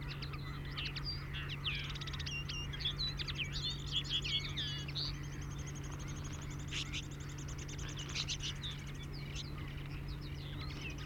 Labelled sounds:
Common Linnet (Linaria cannabina)